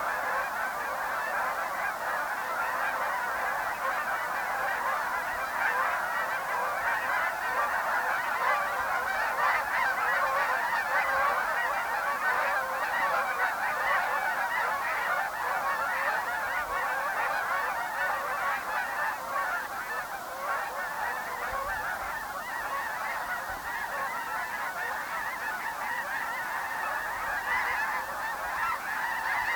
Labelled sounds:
Snow Goose (Anser caerulescens)
- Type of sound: call